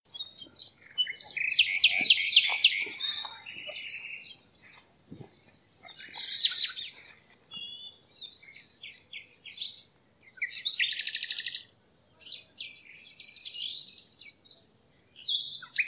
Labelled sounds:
Common Nightingale (Luscinia megarhynchos)
- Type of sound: call, song
- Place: Cuenca Alta del Manzanares (near Soto del Real), Madrid, Comunidad de Madrid, Spain
- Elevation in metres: 950
- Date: 2020-04-13 17:35